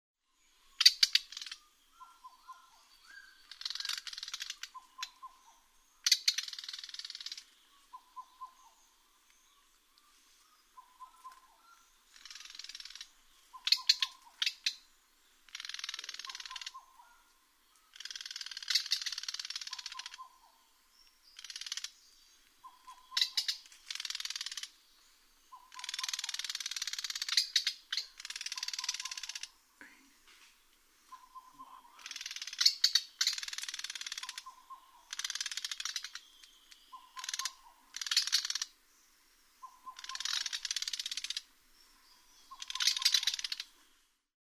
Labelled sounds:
Malagasy Brush Warbler (Nesillas typica)
- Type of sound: call
- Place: Ranomafana National Park, Fianarantsoa, Madagascar
- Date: 2012-10-21 07:00